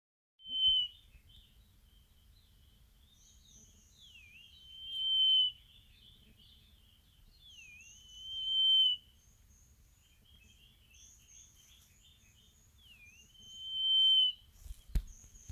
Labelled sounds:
Crossley's Vanga (Mystacornis crossleyi)
- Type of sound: song
- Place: Alaotra-Mangoro, Toamasina Province, Madagascar
- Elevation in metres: 1000
- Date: 2017-10-11 12:00